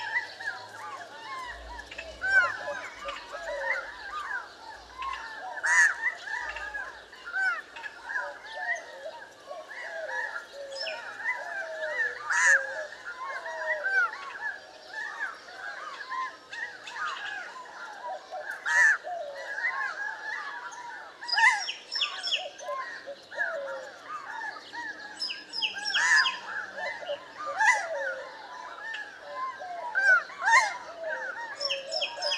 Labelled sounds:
Sinaloa Crow (Corvus sinaloae)
- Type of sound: call